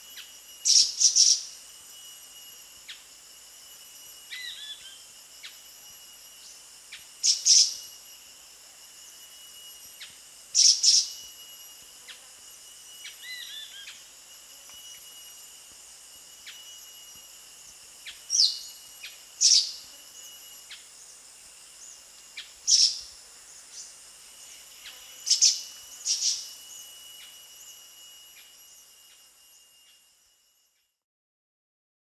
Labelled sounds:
Streaked Bulbul (Ixos malaccensis)
- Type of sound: song